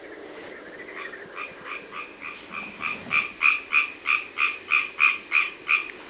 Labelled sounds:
Common Tree Frog (Hyla arborea)
- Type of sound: advertisement call
- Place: Tiercé, Maine-et-Loire, Pays de la Loire, France
- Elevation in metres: 30
- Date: 2019-05-25 22:00